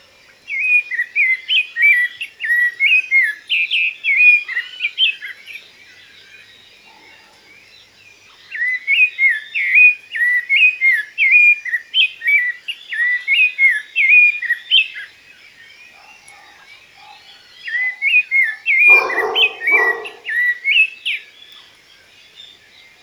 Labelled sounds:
Rufous-bellied Thrush (Turdus rufiventris)
- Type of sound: song